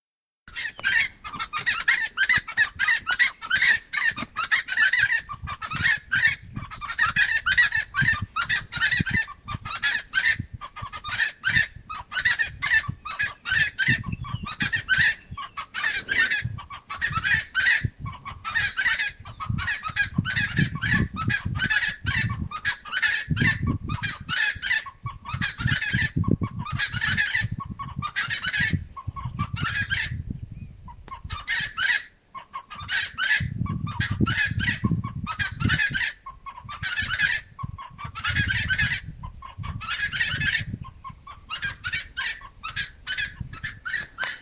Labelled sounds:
Russet-naped Wood Rail (Aramides albiventris)
- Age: adult
- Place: Carmen, Campeche, Mexico
- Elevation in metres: 10
- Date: 2020-04-04 08:00